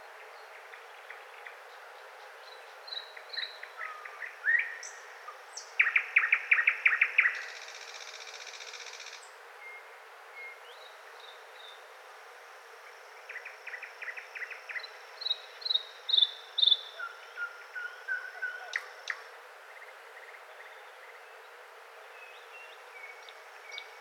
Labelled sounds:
Thrush Nightingale (Luscinia luscinia)
- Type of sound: song